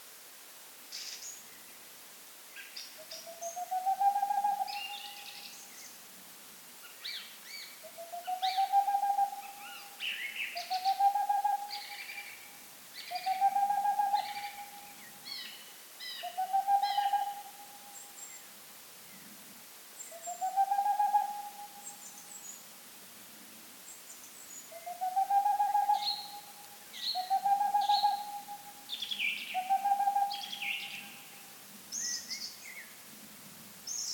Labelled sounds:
Boreal Owl (Aegolius funereus)
- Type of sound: song